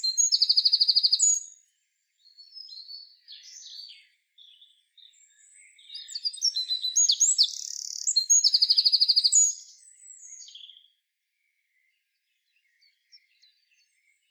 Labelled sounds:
Eurasian Wren (Troglodytes troglodytes)
- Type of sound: song